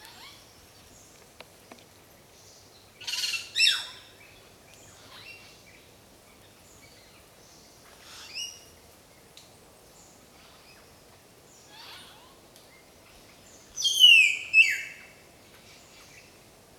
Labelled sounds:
Southern Hill Myna (Gracula indica)
- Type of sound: song